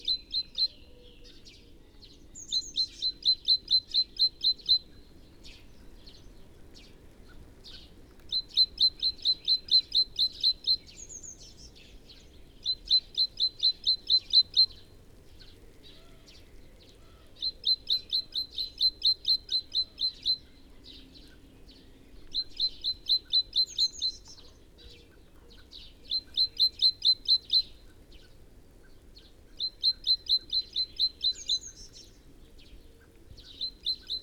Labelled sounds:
Great Tit (Parus major)
- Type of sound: song
- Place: Ryedale District (near Helperthorpe), North Yorkshire, England, United Kingdom
- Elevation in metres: 80
- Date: 2016-04-24 05:41